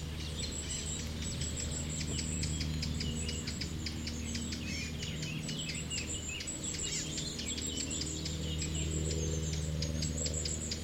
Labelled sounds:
Long-tailed Tit (Aegithalos caudatus)